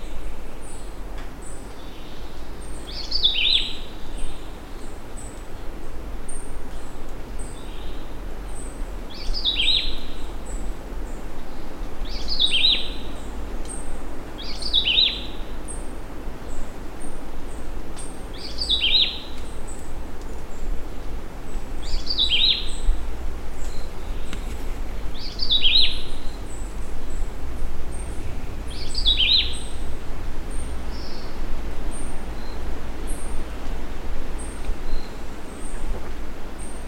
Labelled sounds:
Puerto Rican Vireo (Vireo latimeri)
- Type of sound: song